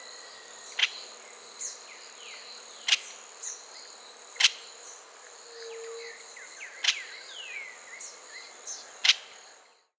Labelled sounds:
Ringed Kingfisher (Megaceryle torquata)
- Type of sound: flight call
- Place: Mana Dulce, Cundinamarca, Colombia
- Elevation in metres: 380
- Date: 2020-03-24 17:00